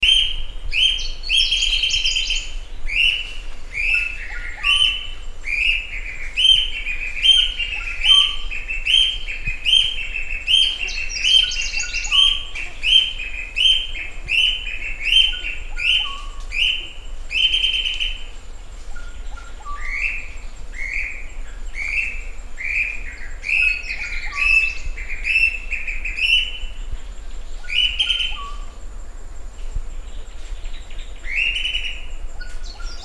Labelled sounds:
White-breasted Mesite (Mesitornis variegatus)
- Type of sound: song
- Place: Ampijoroa Station, Ankarafonsika NP, Mahajanga Prov., Madagascar
- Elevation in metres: 70
- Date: 2020-12-20 09:00